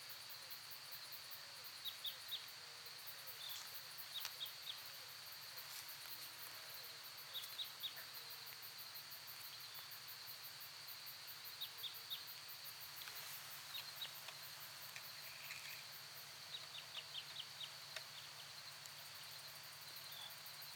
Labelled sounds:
Red Crossbill (Loxia curvirostra)
- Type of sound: call
- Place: Two Buttes Reservoir SWA, Baca County, Colorado, United States
- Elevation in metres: 1300
- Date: 2017-08-17 06:45
- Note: Type 2